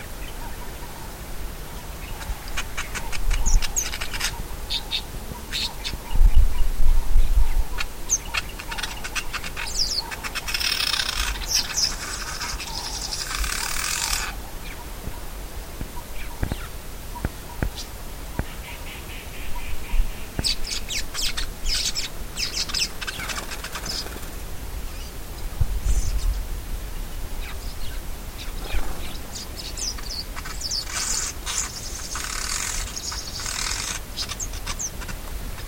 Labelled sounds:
Southern Masked Weaver (Ploceus velatus)
- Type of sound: call